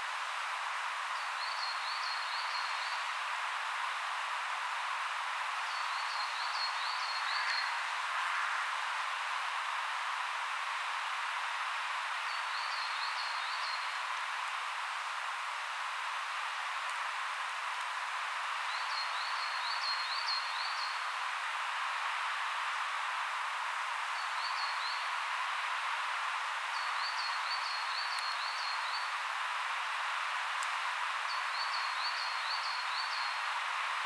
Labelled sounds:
Coal Tit (Periparus ater)
- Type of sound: call